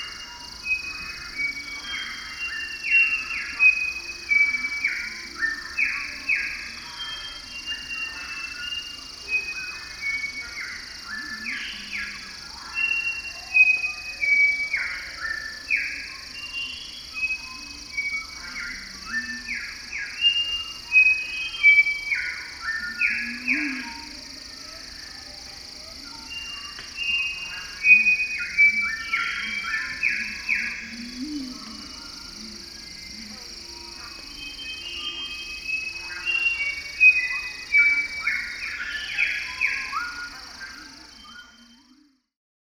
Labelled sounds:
Grey Whistler (Pachycephala simplex)
- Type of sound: song